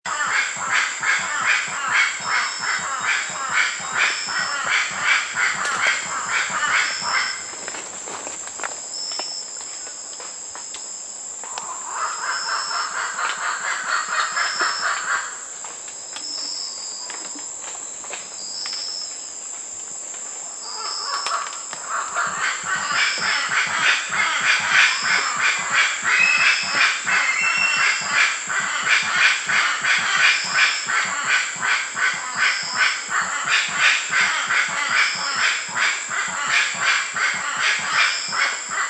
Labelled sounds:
Invisible Rail (Habroptila wallacii)
- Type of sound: song
- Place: Central Weda, Central Halmahera Regency, North Maluku, Indonesia
- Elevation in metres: 100
- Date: 2016-10-12 08:00